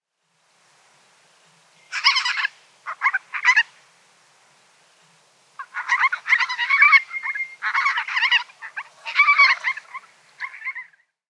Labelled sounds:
Major Mitchell's Cockatoo (Lophochroa leadbeateri)
- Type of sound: call
- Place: Bowra Station, near Cunnamulla, Queensland, Australia
- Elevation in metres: 200
- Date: 2018-08-20 09:00